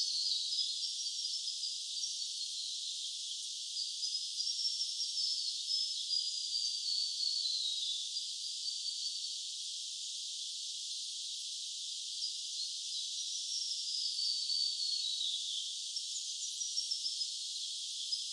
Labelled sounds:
Olive Sunbird (Cyanomitra olivacea)
- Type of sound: song